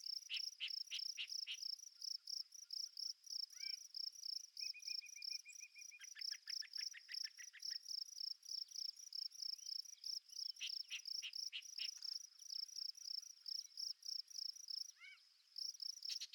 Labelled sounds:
Yellow-breasted Chat (Icteria virens)
- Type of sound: song